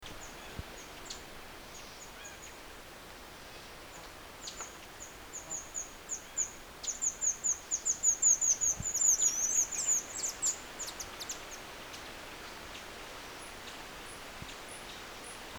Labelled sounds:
Small Minivet (Pericrocotus cinnamomeus)
- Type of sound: call
- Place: Andong Bor Community Forest, Oddar Meanchey Province, Cambodia
- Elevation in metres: 60
- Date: 2010-11-06 09:00
- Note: small group in dry deciduous forest